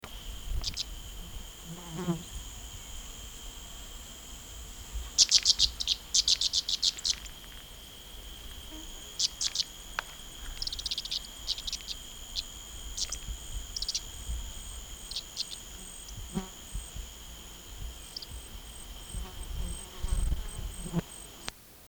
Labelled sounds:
Fork-tailed Flycatcher (Tyrannus savana)
- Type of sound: call
- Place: Aguara Nu, Paraguay
- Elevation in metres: 440
- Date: 1997-12-03
- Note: Previously published on AVoCet as AV8140. Certainty: 100%. ID determined by: seen. mobbing